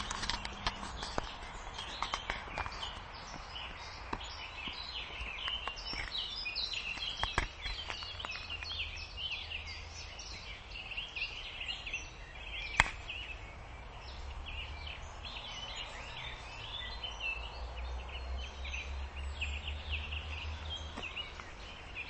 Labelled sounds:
Eurasian Blackcap (Sylvia atricapilla)
- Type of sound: song
- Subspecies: atricapilla
- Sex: male
- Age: adult
- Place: Gmina Kęty (near Kęty), Powiat oświęcimski, Małopolskie, Poland
- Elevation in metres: 280
- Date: 2021-05-29 19:10
- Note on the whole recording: territorial males in canopy